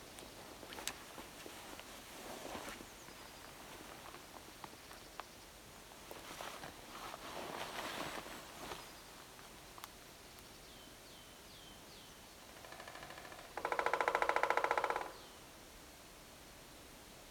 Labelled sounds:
Eurasian Three-toed Woodpecker (Picoides tridactylus)
- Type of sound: drumming